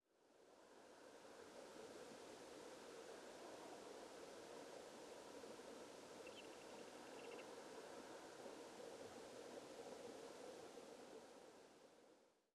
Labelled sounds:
Ruddy Turnstone (Arenaria interpres)
- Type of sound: nocturnal flight call
- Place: Landsort, Nynäshamn Municipality, Stockholms län, Sweden
- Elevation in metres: 10
- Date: 2023-04-21 02:00